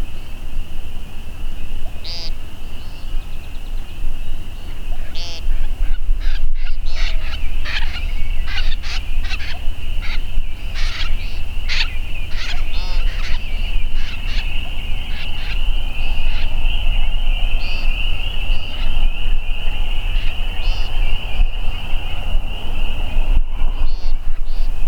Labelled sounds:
American Woodcock (Scolopax minor)